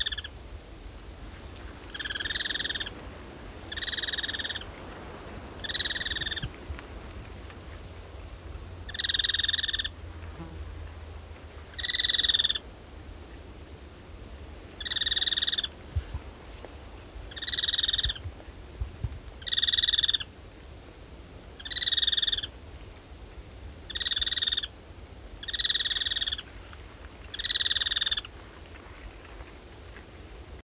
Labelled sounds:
Loja Tapaculo (Scytalopus androstictus)
- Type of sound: call